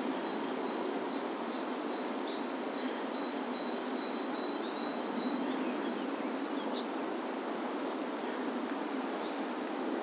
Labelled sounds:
Yellowhammer (Emberiza citrinella)